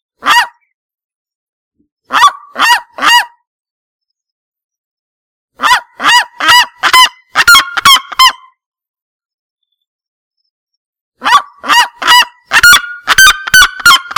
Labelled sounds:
Red-legged Seriema (Cariama cristata)